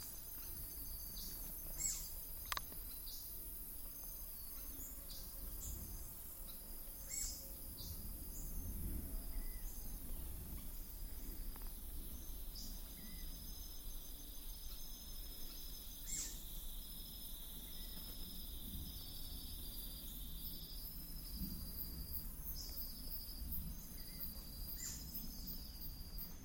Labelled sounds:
Black-throated Grosbeak (Saltator fuliginosus)
- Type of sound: call
- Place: Botelhos, Minas Gerais, Brazil
- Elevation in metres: 950
- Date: 2014-01-23 19:00